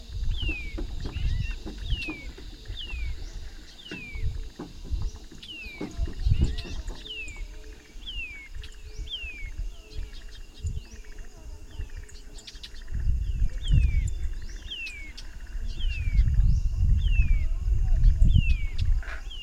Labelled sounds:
Blue Cuckooshrike (Cyanograucalus azureus)
- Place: Odumase Abrafo, Twifo, Central, Ghana
- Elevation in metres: 200
- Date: 2001-01-17 11:00
- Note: No modification. On or near the canopy boardwalk in the Kakum NP. I posted the recording as Mystery for the pyuu whistles heard on it. Many thanks to Jacques Girard who identified the species